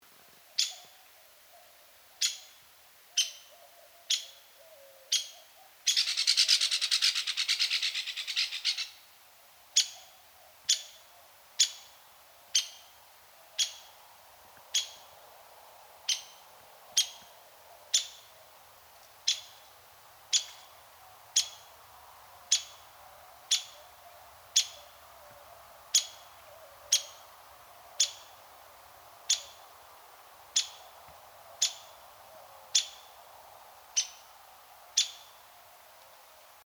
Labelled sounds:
Ladder-backed Woodpecker (Dryobates scalaris)
- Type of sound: call
- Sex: male
- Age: adult
- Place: Cibola Valley Conservation Area, La Paz County, Arizona, United States
- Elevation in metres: 80
- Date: 2020-05-25 06:30
- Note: About 10m away in cottonwood plantation with mixed shrub understory